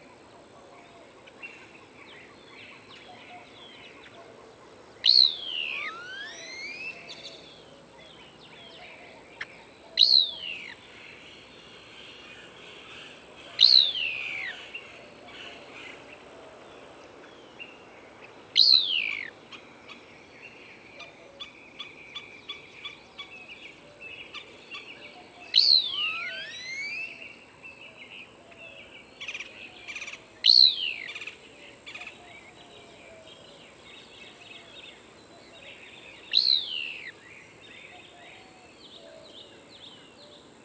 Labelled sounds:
Couch's Kingbird (Tyrannus couchii)
- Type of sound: call